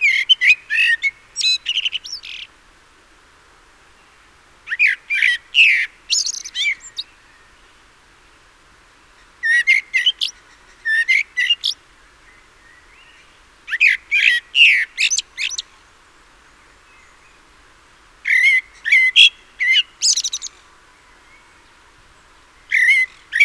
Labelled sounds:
Common Blackbird (Turdus merula)
- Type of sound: song